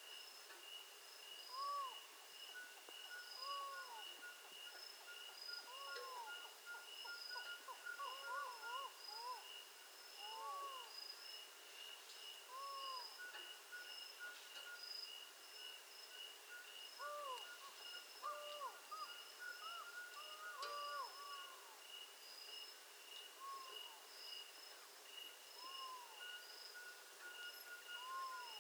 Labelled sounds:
Collared Forest Falcon (Micrastur semitorquatus)
- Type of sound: call